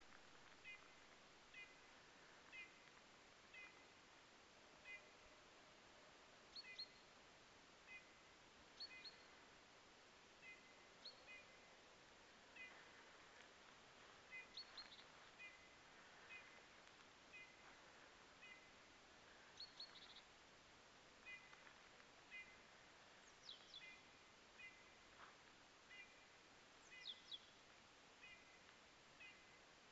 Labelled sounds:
Eurasian Bullfinch (Pyrrhula pyrrhula)
- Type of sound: call
- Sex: male
- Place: Gornomariyskiy rayon, Mari El Republic, Russian Federation
- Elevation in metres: 100
- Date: 2013-04-11 06:30